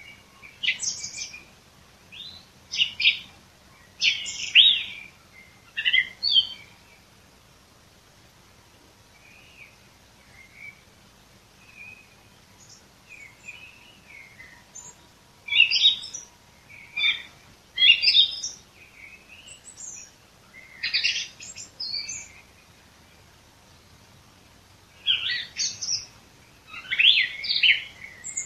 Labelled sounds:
Song Thrush (Turdus philomelos)